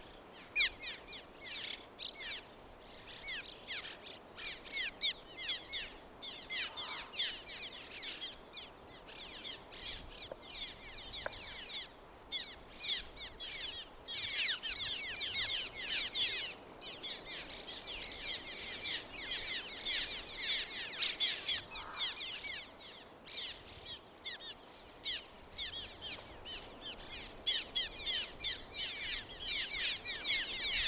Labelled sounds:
American Cliff Swallow (Petrochelidon pyrrhonota)